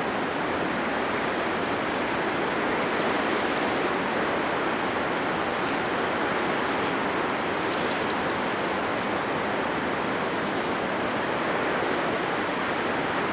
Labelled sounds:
Common Sandpiper (Actitis hypoleucos)